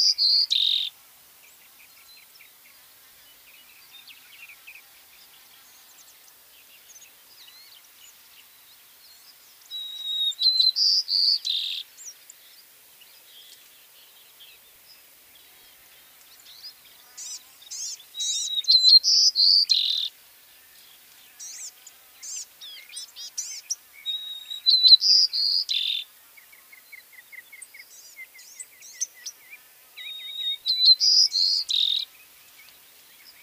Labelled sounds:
White-crowned Sparrow (Zonotrichia leucophrys)
- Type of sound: song